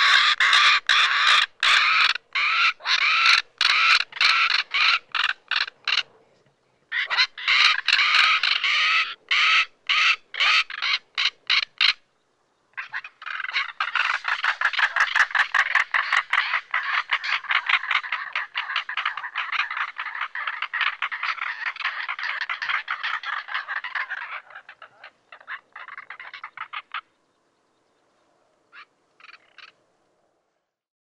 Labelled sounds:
Northern Black Korhaan (Afrotis afraoides)
- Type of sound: call